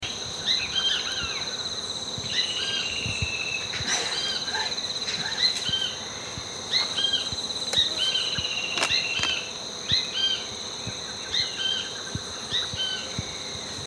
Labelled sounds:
Stripe-breasted Spinetail (Synallaxis cinnamomea)
- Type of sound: song
- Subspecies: sted
- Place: Laguna Tabacal, Colombia
- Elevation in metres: 1600
- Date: 2014-04-06 11:00